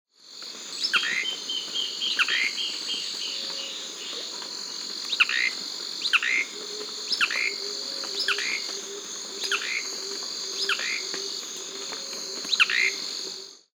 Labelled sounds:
Blue-crowned Manakin (Lepidothrix coronata)
- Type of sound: song
- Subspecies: coronata
- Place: Yasuní Research Station, Parque Nacional Yasuní, Orellana, Ecuador
- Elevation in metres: 280
- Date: 2011-01-07 7:30